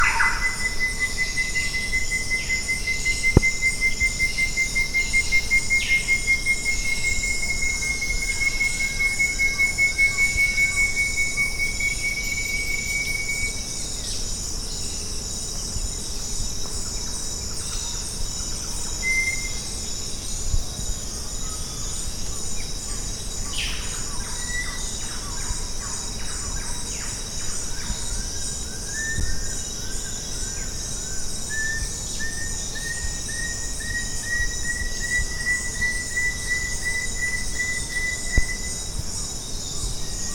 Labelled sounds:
Southern Nightingale-Wren (Microcerculus marginatus)
- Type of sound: subsong
- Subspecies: marginatus
- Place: Inkaterra Guides Field Station, Tambopata, Madre de Dios, Peru
- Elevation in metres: 200
- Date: 2019-09-11 06:00